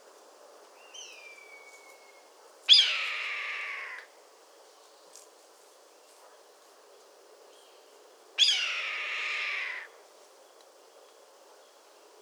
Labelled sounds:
Rufous-tailed Hawk (Buteo ventralis)